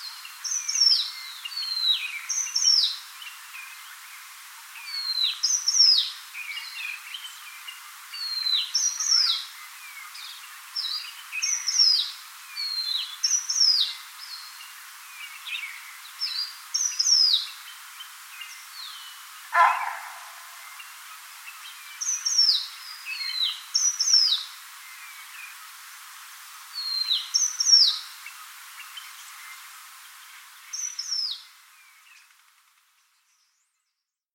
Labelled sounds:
Mountain Wagtail (Motacilla clara)
- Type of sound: song